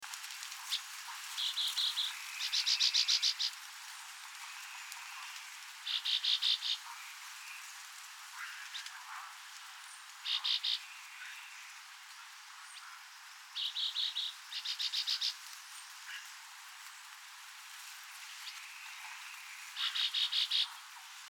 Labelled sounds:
Chestnut-bellied Euphonia (Euphonia pectoralis)
- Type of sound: call?
- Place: trail between Hotel Donati and Hotel Simon, Itatiaia NP, RJ, Brazil
- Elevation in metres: 1000
- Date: 2010-08-30 10:20